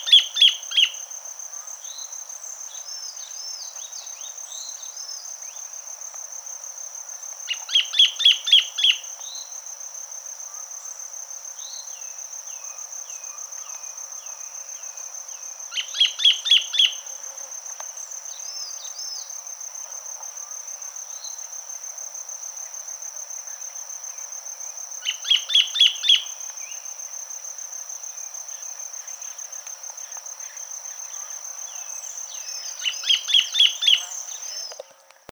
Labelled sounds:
Orange-breasted Thornbird (Phacellodomus ferrugineigula)
- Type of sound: song